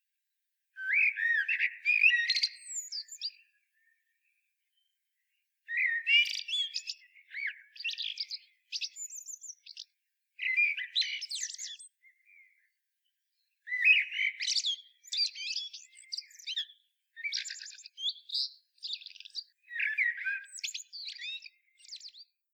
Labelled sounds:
Common Blackbird (Turdus merula)
- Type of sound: song